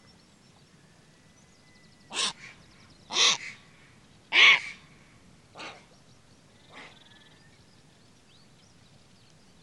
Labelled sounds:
Grey Heron (Ardea cinerea)
- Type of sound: nocturnal flight call
- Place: Ballyvoge, Cork, County Cork, Ireland
- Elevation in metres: 50
- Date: 2022-06-29 02:00